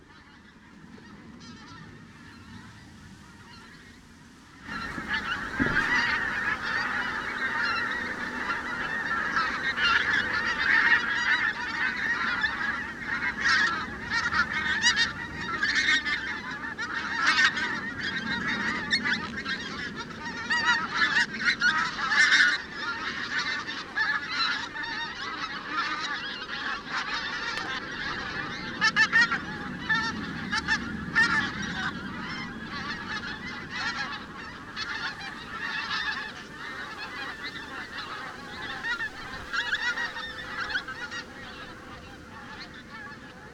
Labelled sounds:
Pink-footed Goose (Anser brachyrhynchus)
- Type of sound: flight call
- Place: RSPB Titchwell, Norfolk, England, United Kingdom
- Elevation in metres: 0
- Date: 2022-11-17 15:00